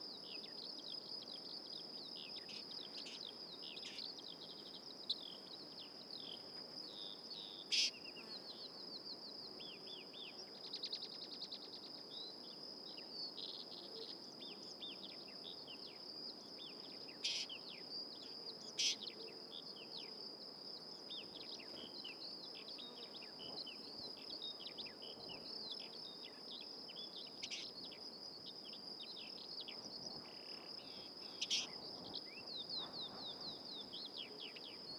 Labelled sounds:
Ortolan Bunting (Emberiza hortulana)
- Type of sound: aberrant, call
- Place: Le Freney-d'Oisans, Isère, Auvergne-Rhône-Alpes, France
- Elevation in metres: 1800
- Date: 2020-05-21 17:30